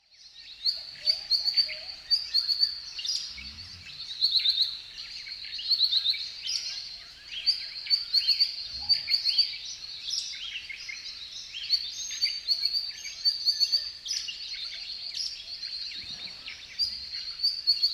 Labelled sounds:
White-throated Honeyeater (Melithreptus albogularis)
- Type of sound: song
- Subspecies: albogularis
- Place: Mango Lagoon, Oyala-Thumotang NP, Queensland, Australia
- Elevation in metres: 80
- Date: 2018-08-30 05:30